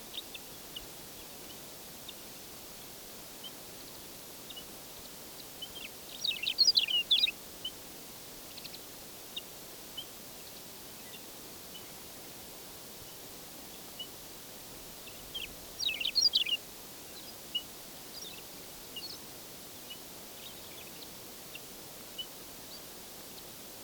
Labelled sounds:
Thick-billed Longspur (Rhynchophanes mccownii)